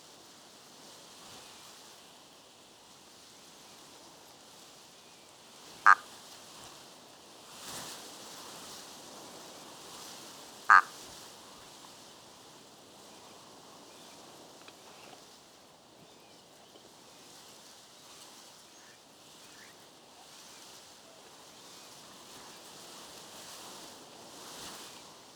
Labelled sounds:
Red-throated Loon (Gavia stellata)